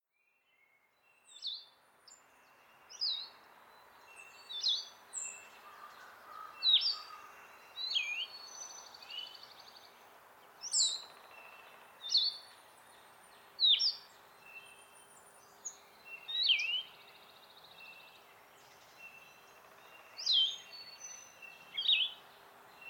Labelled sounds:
Blue-headed Vireo (Vireo solitarius)
- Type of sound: song
- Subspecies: alticola
- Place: Skidaway Island, Chatham County, GA USA, United States
- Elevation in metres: 4
- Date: 2017-03-17 09:00
- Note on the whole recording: A few of this species are found here regularly in winter, but rarely seen until they begin to sing. This one was farily high in pines and deciduous trees. I boosted volume from -31 to -12dB, applied a high pass filter to 500Hz, and then added noise reduction of 12dB. The cadence and intervals are unchanged from the original. The recording was made with a Sennheiser MKH416 and a Sound Devices 722